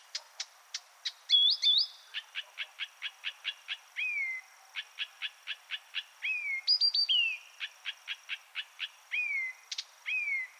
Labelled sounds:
Blyth's Reed Warbler (Acrocephalus dumetorum)
- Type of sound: song